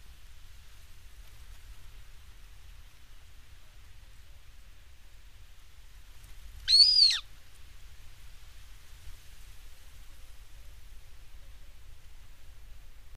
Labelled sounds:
Montagu's Harrier (Circus pygargus)
- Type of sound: call